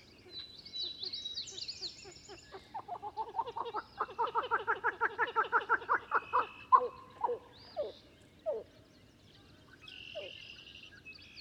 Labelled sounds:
Pied-billed Grebe (Podilymbus podiceps)